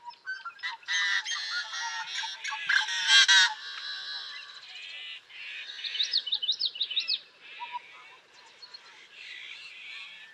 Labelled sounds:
Common Yellowthroat (Geothlypis trichas)
- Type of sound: song